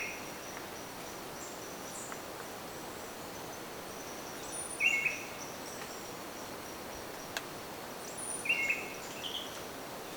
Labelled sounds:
Grey-breasted Wood Wren (Henicorhina leucophrys)
- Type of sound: call